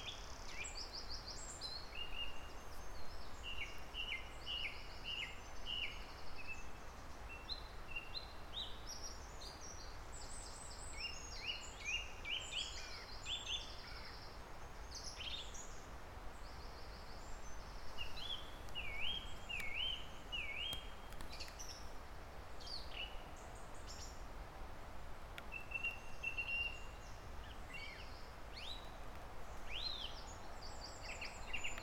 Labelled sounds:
Song Thrush (Turdus philomelos)
- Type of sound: song